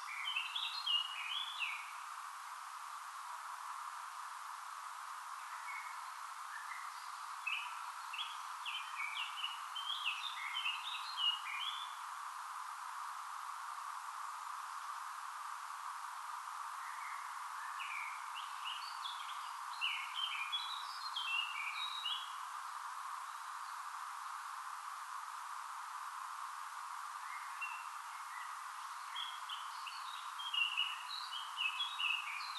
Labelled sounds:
Eurasian Blackcap (Sylvia atricapilla)
- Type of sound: song